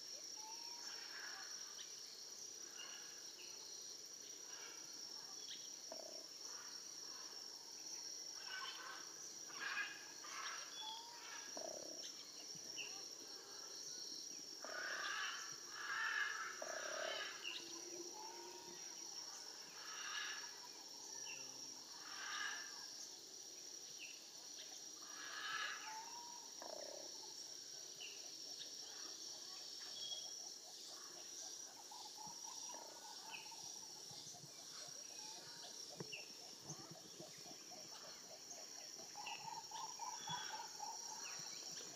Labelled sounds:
Green Ibis (Mesembrinibis cayennensis)
- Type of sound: call